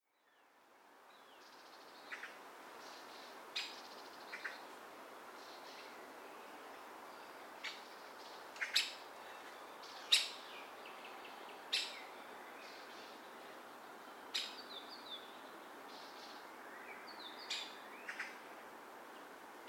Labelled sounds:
White-winged Woodpecker (Dendrocopos leucopterus)
- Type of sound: call
- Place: Zevershan National Reserve, Uzbekistan
- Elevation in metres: 700
- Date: 2019-06-04 06:30
- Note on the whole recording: One of 2 or 3 birds in the area, calling whilst moving through roadside trees. Some drumming heard a little earlier. Also Common Magpie and Great (Turkestan) Tit. High pass filter (1000Hz/12db) aplied to reduce wind